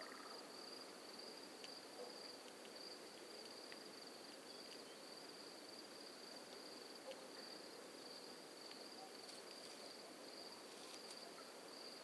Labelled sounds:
European Nightjar (Caprimulgus europaeus)